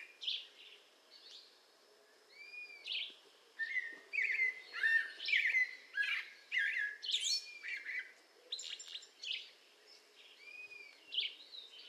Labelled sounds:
Rufous-backed Thrush (Turdus rufopalliatus)
- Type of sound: song